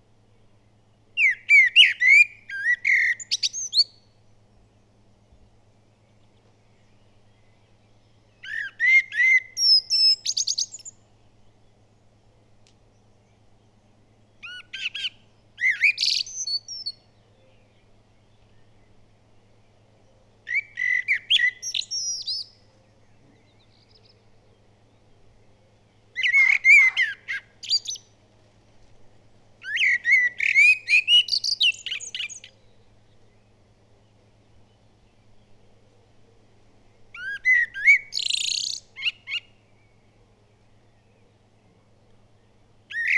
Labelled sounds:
Common Blackbird (Turdus merula)
- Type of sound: song